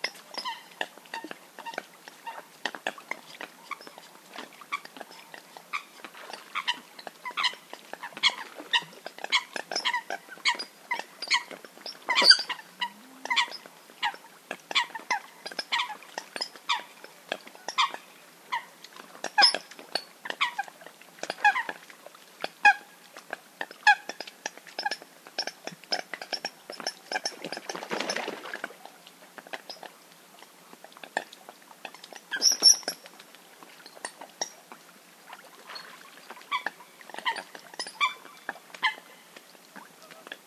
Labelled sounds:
Eurasian Coot (Fulica atra)
- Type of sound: call